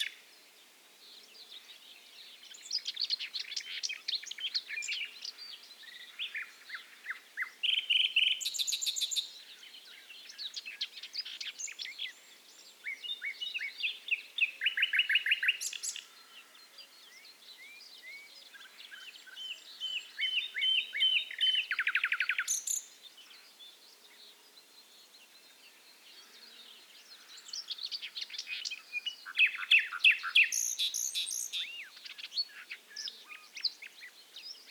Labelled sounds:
Common Nightingale (Luscinia megarhynchos)
- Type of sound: song